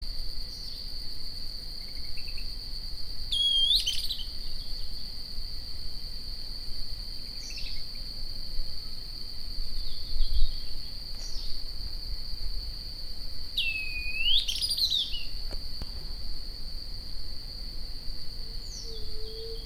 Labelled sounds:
Flammulated Flycatcher (Ramphotrigon flammulatum)
- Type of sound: call
- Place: Cañon del Sumidero, Chiapas, Mexico
- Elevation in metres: 1200
- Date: 2013-05-25 8:00